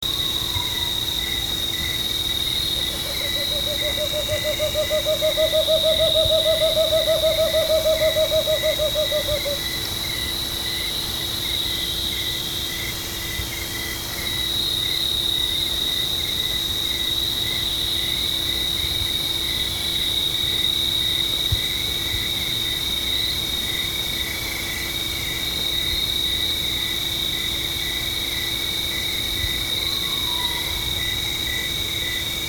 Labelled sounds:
Cinnamon Screech Owl (Megascops petersoni)
- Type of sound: song
- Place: Chinapintza, Cordillera del Condor, Zamora-Chinchipe, Ecuador
- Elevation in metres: 1700
- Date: 2007-05-31 19:00